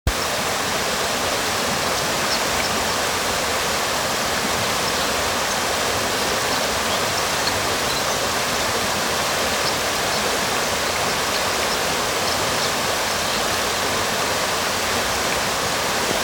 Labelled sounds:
White-throated Dipper (Cinclus cinclus)
- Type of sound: subsong, subsong with closed bill
- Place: Plön (near Schwentinental), Schleswig-Holstein, Germany
- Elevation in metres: 30
- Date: 2018-11-17 16:00